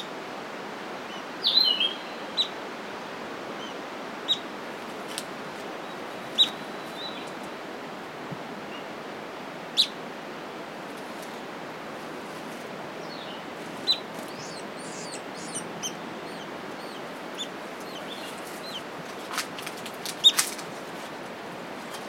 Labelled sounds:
Pale-edged Flycatcher (Myiarchus cephalotes)
- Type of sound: call